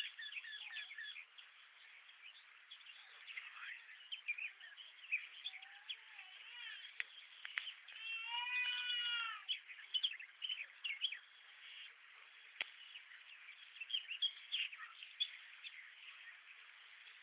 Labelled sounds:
Eurasian Wryneck (Jynx torquilla)
- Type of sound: alarm call